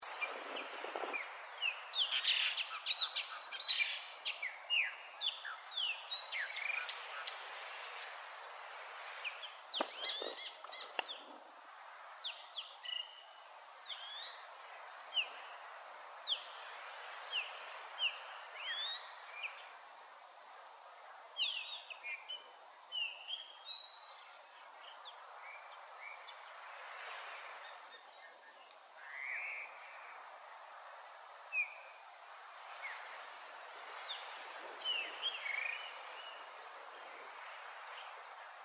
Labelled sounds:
Chopi Blackbird (Gnorimopsar chopi)
- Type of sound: call, song
- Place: Mata de São João, Bahia, Brazil
- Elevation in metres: 10
- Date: 2012-12-05 18:36